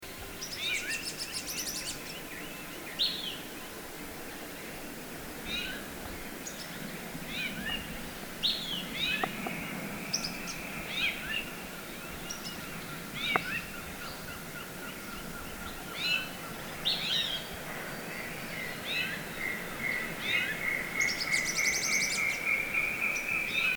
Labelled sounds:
Bay-ringed Tyrannulet (Phylloscartes sylviolus)
- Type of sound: call, song
- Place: Monte Alegre, Telêmaco Borba, Paraná, Brazil
- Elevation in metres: 850
- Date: 2012-08-02 07:00
- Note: FNJV 29652 - Casa da Floresta